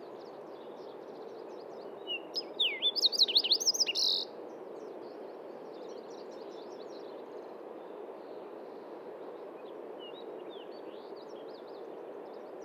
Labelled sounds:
Thick-billed Fox Sparrow (Passerella megarhyncha)
- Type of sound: song